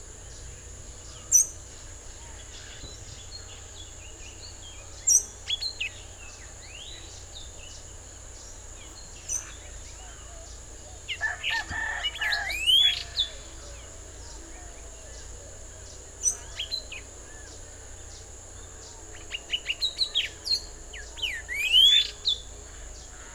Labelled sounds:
Cinnamon-bellied Saltator (Saltator grandis)
- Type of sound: song